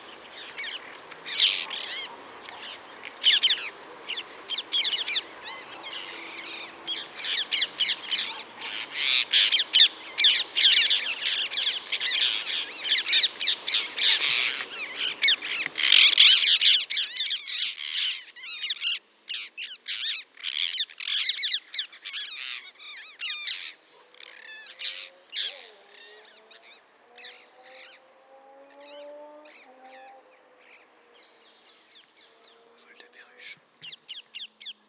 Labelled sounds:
Rose-ringed Parakeet (Psittacula krameri)
- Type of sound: flight call, group in flight
- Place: Gif-sur-Yvette, Essonne, Île-de-France, France
- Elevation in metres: 70
- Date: 2020-11-28 17:00